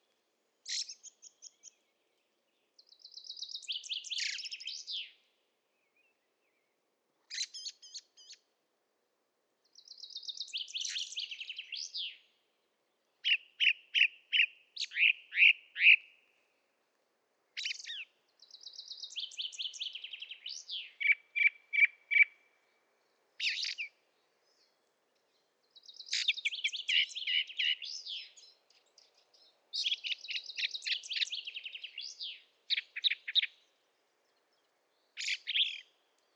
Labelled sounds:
Ring Ouzel (Turdus torquatus)
- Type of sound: song
- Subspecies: alpestris
- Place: Bellefontaine, Jura, Bourgogne-Franche-Comté, France
- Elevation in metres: 1100
- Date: 2021-04-23 07:00